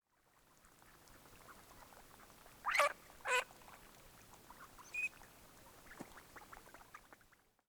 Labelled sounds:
Eurasian Teal (Anas crecca)
- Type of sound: call
- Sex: female, male
- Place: Gmina Krzywiń (near Krzywiń), Powiat kościański, Wielkopolskie, Poland
- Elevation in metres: 70
- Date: 2021-08-11 23:40
- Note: Recorder left on a flooded meadow, ZOOM H5, amplified 5 dB